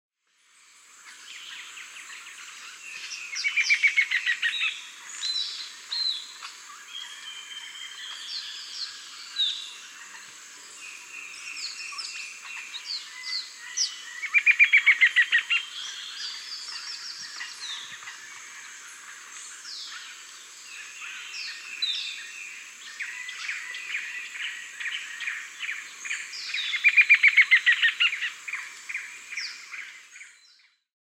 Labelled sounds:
Todd's Antwren (Herpsilochmus stictocephalus)